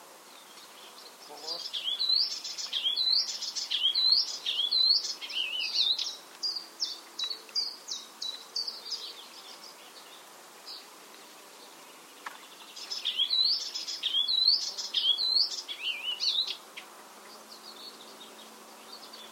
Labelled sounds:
Icterine Warbler (Hippolais icterina)
- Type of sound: song